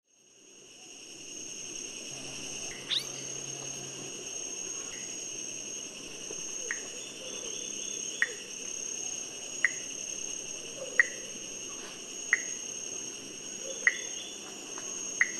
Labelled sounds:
Orange Fruit Dove (Ptilinopus victor)
- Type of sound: song
- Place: Bobby's Farm, Nabogiono, Waiyevo, Taveuni, Fiji
- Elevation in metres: 10
- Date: 2012-06-19 16:39
- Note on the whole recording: Complete call series. Recording low-frequency filtered to erase some motor sounds from nearby road.. Recording equipment: Telinga Pro 7 stereo dat mic, sound devices 702